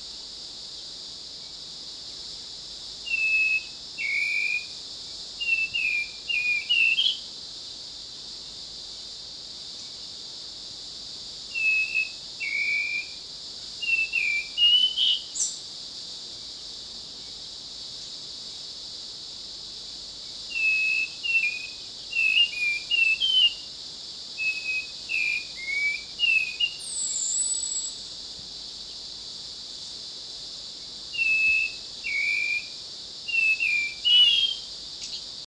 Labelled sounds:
Guadalcanal Thrush (Zoothera turipavae)
- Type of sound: song